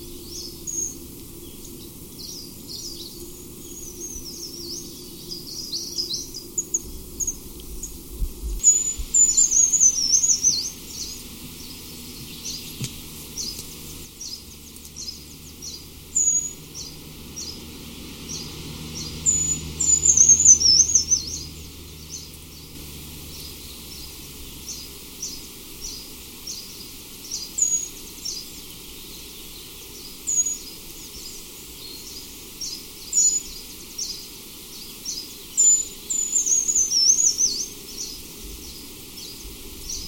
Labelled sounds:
Hodgson's Treecreeper (Certhia hodgsoni)
- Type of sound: song